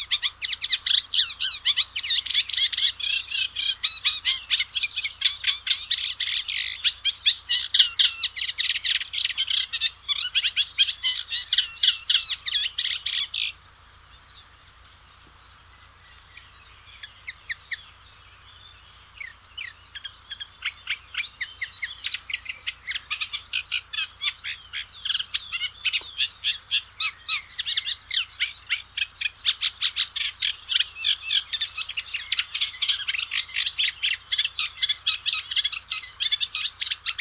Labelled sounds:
Eurasian Reed Warbler (Acrocephalus scirpaceus)
- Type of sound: song
- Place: Vendeuvre-du-Poitou, Vienne, Nouvelle-Aquitaine, France
- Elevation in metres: 80
- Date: 2018-05-21 10:00
- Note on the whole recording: Reed bed close to a river. Same bird as XC437807 with irruptions of a neighbour